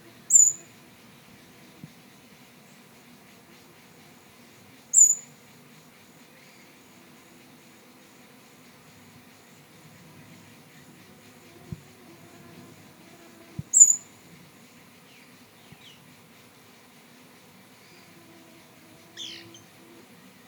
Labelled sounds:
Pale-bellied Hermit (Phaethornis anthophilus)
- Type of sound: call